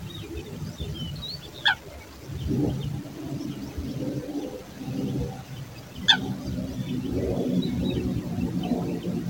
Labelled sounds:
Eurasian Coot (Fulica atra)
- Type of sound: call
- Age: adult
- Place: Chennai, Kanchipuram, Tamil Nadu, India
- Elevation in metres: 10
- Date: 2010-04-04 08:00